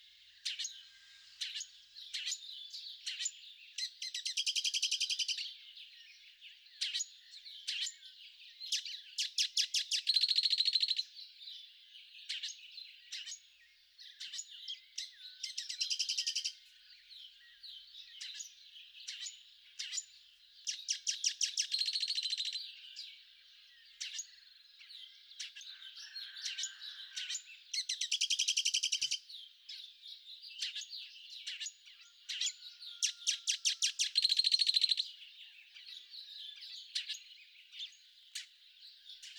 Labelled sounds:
White-throated Towhee (Melozone albicollis)